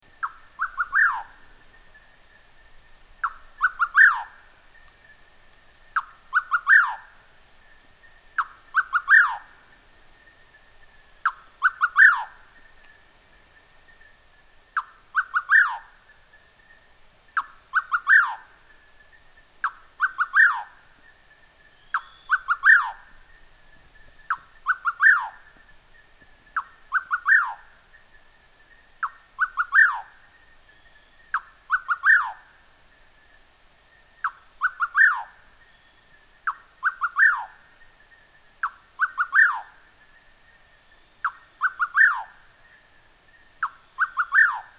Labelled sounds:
Rufous Nightjar (Antrostomus rufus)
- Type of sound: song
- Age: adult
- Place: Lençois, BA, Brazil
- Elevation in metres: 550
- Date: 2020-08-27 19:00